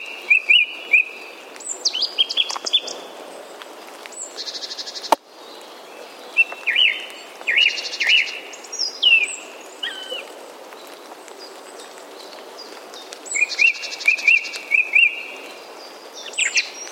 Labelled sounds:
Song Thrush (Turdus philomelos)
- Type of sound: song